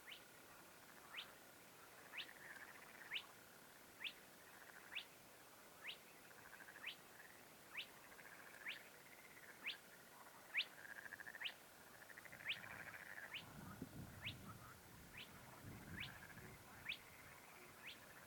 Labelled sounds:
Spotted Crake (Porzana porzana)
- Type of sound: song